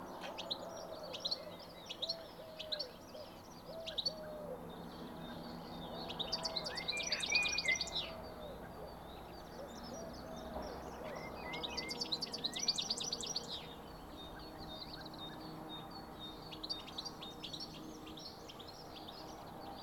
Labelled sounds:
European Goldfinch (Carduelis carduelis)
- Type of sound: song
- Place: Gedser, Danmarksgade, Denmark
- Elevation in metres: 08
- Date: 2010-05-10 07:14
- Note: Short rest with song and then calling when flying away